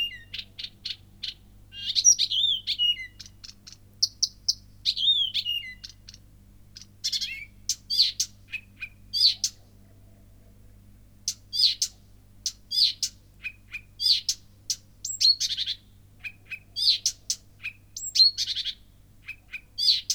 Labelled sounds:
Blyth's Reed Warbler (Acrocephalus dumetorum)